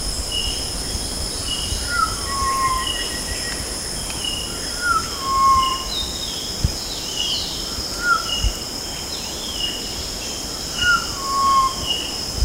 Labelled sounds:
Dark-throated Oriole (Oriolus xanthonotus)
- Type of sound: song